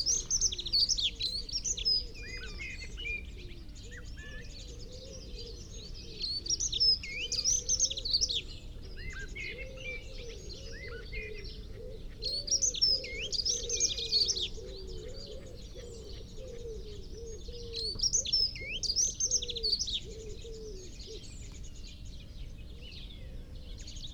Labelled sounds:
Dunnock (Prunella modularis)
- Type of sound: song